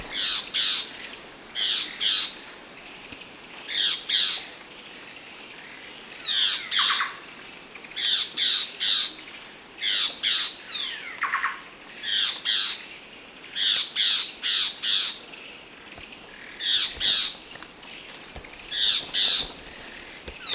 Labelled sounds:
Rondonia Warbling Antbird (Hypocnemis ochrogyna)
- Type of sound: call
- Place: road to Piso Firme, San Ignacio, José Miguel de Velasco, Santa Cruz Department, Bolivia
- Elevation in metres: 220
- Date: 2021-05-20 11:28
- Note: In tall tierra firme not far from cerrado area. We think it might be Rondonia Warbling Antbird